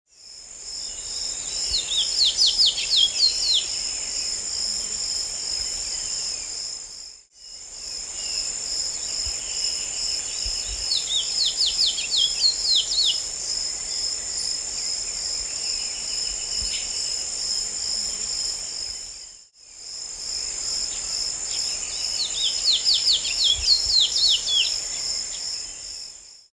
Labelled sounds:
Thick-billed Seed Finch (Sporophila funerea)
- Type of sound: song
- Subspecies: aethiops
- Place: Esmeraldas: Playa de Oro, village and vicinity, Río Santiago, Ecuador
- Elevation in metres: 60
- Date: 1997-04-21